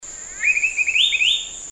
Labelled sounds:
Helmeted Manakin (Antilophia galeata)
- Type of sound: song
- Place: Estacao Ecologica de Jatai - Luis Antonio, Sao Paulo State, Brazil
- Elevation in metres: 651